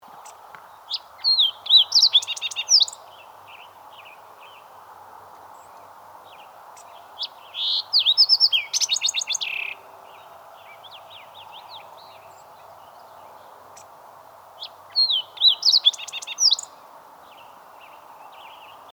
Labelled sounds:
Thick-billed Fox Sparrow (Passerella megarhyncha)
- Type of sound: song
- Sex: male
- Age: adult
- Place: Davis Creek Regional Park, Washoe County, Nevada, United States
- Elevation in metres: 1600
- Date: 2020-06-30 08:30
- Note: about 5m away in Jeffrey pine forest with shrubby understory